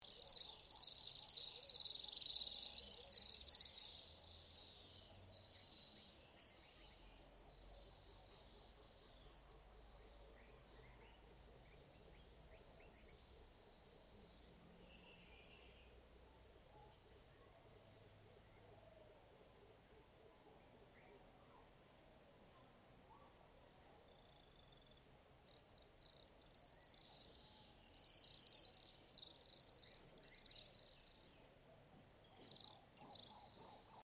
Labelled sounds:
Little Swift (Apus affinis)
- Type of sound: flight call
- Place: Makoko Language School, near Musoma, Tanzania
- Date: 2007-04-15
- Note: group flying close to nesting place